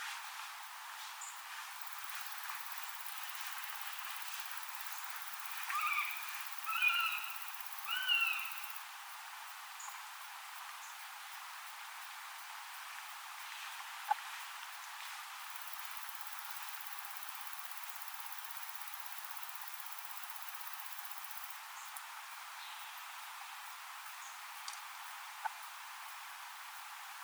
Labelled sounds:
Northern Goshawk (Accipiter gentilis)
- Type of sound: call